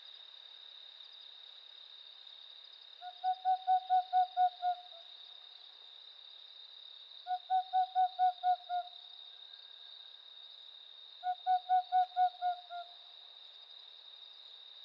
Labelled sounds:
Whiskered Screech Owl (Megascops trichopsis)
- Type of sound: song